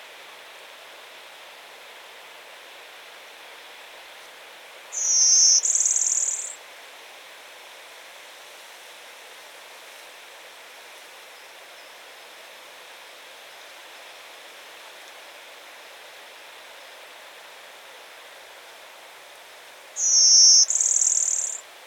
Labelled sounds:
Blue-winged Warbler (Vermivora cyanoptera)
- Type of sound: song